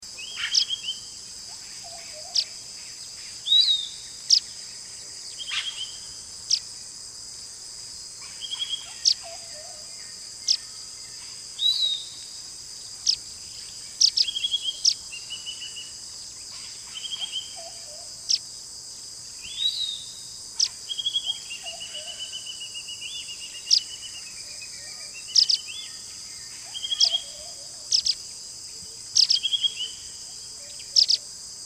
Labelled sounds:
White-banded Swallow (Atticora fasciata)
- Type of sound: call
- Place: Yasuní Research Station, Parque Nacional Yasuní, Orellana, Ecuador
- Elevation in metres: 250
- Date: 2010-08-23 17:00